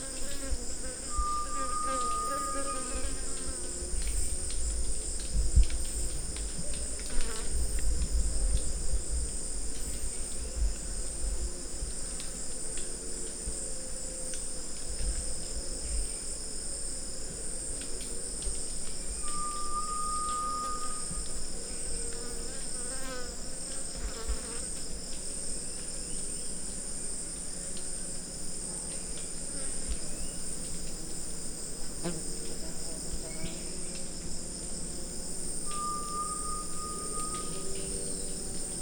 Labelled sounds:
Grey-legged Tinamou (Crypturellus duidae)
- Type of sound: song
- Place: Mitú, Vaupes, Colombia
- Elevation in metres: 170
- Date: 2024-01-24 16:00